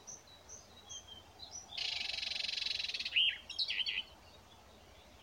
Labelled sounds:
Barred Warbler (Curruca nisoria)
- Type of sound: call, song
- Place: Kupina, Općina Oprisavci, Brodsko-posavska županija, Croatia
- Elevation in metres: 80
- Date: 2020-05-08 10:00